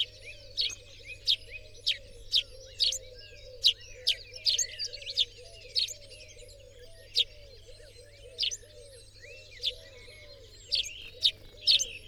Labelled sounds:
Eurasian Tree Sparrow (Passer montanus)
- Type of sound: call